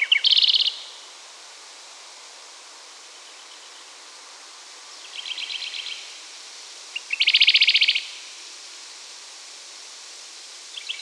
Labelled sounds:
Radde's Warbler (Phylloscopus schwarzi)
- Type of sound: song